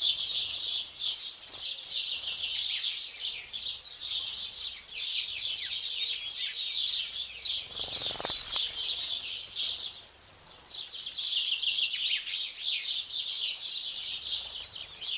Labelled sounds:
House Sparrow (Passer domesticus)